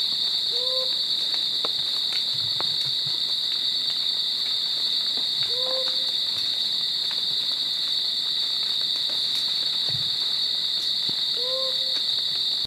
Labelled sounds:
Little Sumba Hawk-Owl (Ninox sumbaensis)
- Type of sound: song